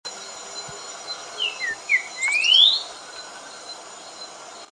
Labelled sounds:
Cinnamon-bellied Saltator (Saltator grandis)
- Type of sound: song
- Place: Hotel Valle Escondido, Costa Rica
- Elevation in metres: 400
- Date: 2002-07-20